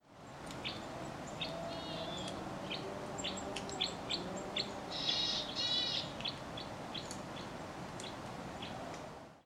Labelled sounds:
Red Crossbill (Loxia curvirostra)
- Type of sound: flight call
- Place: Stor-Bränntjärnmyran, Vindeln Municipality, Västerbottens län, Sweden
- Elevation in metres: 220
- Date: 2020-10-16 09:00